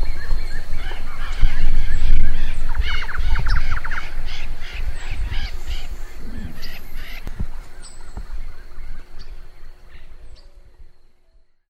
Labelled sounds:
Red-shouldered Macaw (Diopsittaca nobilis)
- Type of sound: flight call